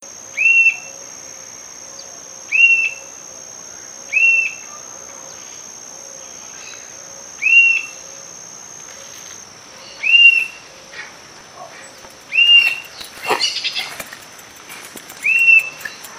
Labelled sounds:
Rufous-tailed Jacamar (Galbula ruficauda)
- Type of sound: call
- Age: juvenile
- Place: Reserva do Setor Sítio de Recreio Caraíbas-Goiânia, Goiás, Brazil
- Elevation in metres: 750
- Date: 2020-04-27 16:44